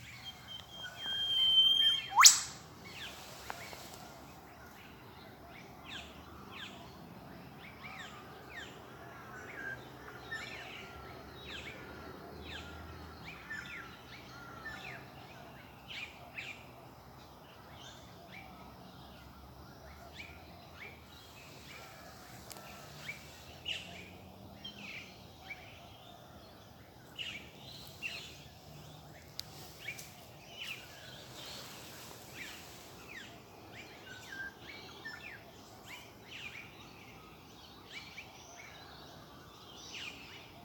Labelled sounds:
Eastern Whipbird (Psophodes olivaceus)
- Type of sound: song